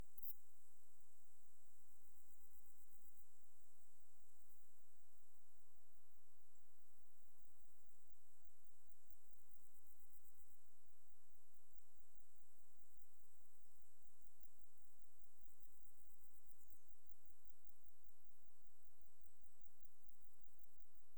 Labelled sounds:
Ephippiger diurnus
- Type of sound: calling song
- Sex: male
- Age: adult
- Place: Molenhoek, Mulderskop, Netherlands
- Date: 2018-09-16 17:49